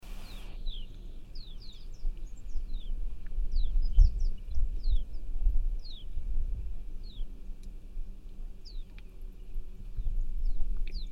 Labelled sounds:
Mayotte White-eye (Zosterops mayottensis)
- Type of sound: call
- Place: Labattoir, Dzaoudzi, MAYOTTE, France
- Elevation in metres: 30
- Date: 2014-05-12 17:00